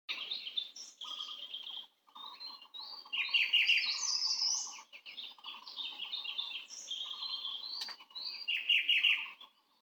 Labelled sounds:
Blyth's Shrike-babbler (Pteruthius aeralatus)
- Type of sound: song
- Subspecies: lingshuiensis
- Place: Hainan, China
- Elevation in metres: 1000
- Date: 2021-03-14 10:35